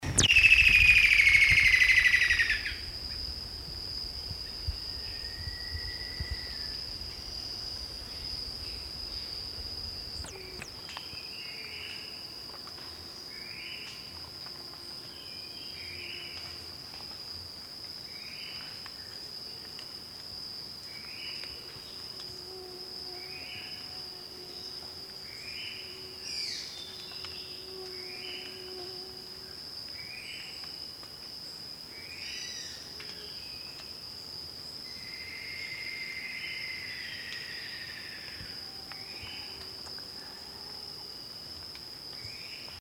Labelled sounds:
Ruddy Woodcreeper (Dendrocincla homochroa)
- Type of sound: call, song
- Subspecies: ruficeps
- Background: Henicorhina (song)
- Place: Magdalena: San Lorenzo ridge, Sierra Nevada de Santa Marta, Colombia
- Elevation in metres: 1775
- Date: 2007-02-24 16:45
- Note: Humid forest. Krabbe (2008) cut 2. Tape reference: B 221-229